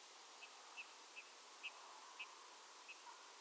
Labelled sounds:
Water Rail (Rallus aquaticus)
- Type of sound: nocturnal flight call
- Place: Ireland, Cork, County Cork
- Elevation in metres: 160
- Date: 2020-05-01 03:00